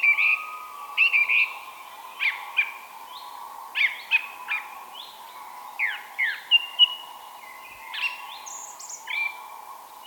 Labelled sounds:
Song Thrush (Turdus philomelos)
- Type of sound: song